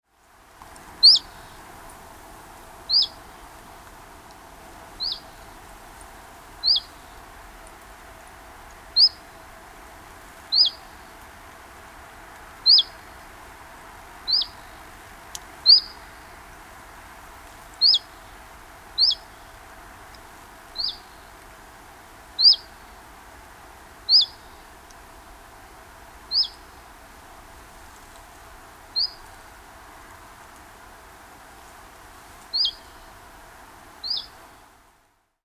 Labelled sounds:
Common Chiffchaff (Phylloscopus collybita)
- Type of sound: Swee-o call, call
- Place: Grenen, Skagen, Frederikshavn Municipality, North Denmark Region, Denmark
- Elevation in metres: 0
- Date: 2017-04-14 16:00
- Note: The 'Swee-o' call was much discussed by Danish ornithologists autumn 2016. The call was commonly heard from many early spring migrants 2017 in Denmark. This noisy recording suffers from wind, coastal waves and electronic beams from nearby radar station